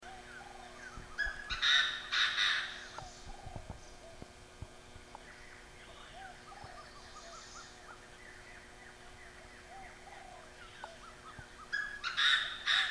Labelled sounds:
Chinese Francolin (Francolinus pintadeanus)
- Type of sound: song
- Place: Sorng Rokavorn Community Forest, Oddar Meanchey Province, Cambodia
- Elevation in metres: 50
- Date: 2010-11-23 07:25